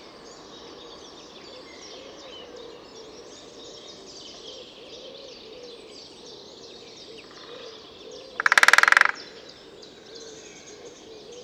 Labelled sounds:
Great Spotted Woodpecker (Dendrocopos major)
- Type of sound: drumming